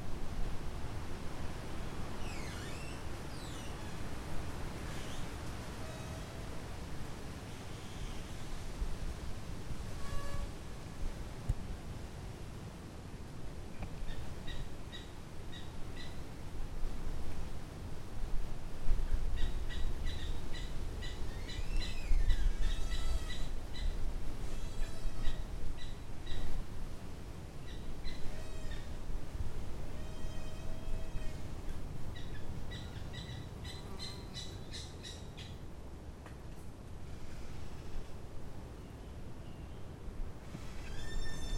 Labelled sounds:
Chattering Kingfisher (Todiramphus tutus)
- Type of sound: call